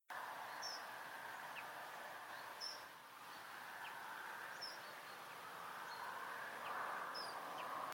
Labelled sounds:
Dunnock (Prunella modularis)
- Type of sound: call
- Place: Plévin, Côtes-d'Armor, Bretagne, France
- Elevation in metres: 190
- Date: 2019-10-20 08:30